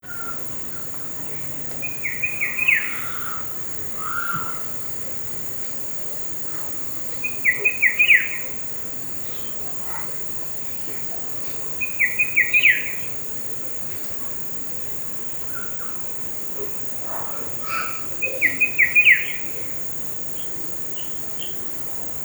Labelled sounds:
Streak-headed Honeyeater (Pycnopygius stictocephalus)
- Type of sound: song
- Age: adult
- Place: Lumi, Aitape-Lumi District, Sandaun Province, Papua New Guinea
- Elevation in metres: 500
- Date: 2023-04-10 15:30
- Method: in the hand
- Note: Animal watched perching on the top of a big tree, singing. Cloudy sky, no wind